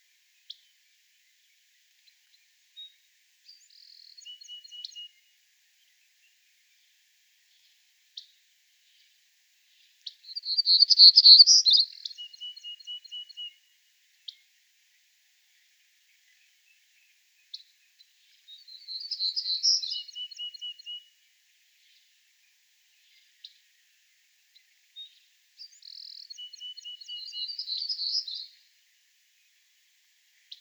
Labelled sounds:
Black-throated Grey Warbler (Setophaga nigrescens)
- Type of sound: song